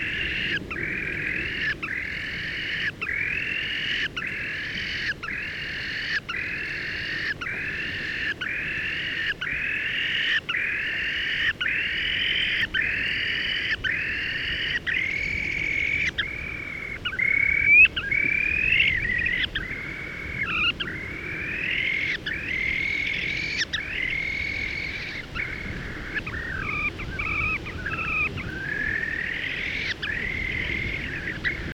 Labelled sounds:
Terek Sandpiper (Xenus cinereus)
- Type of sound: calls while mating!
- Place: Near Shapsha, Khanty-Mansiskiy Autonomous Okrug, Russia, Russian Federation
- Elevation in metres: 50
- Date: 2009-06-14 16:45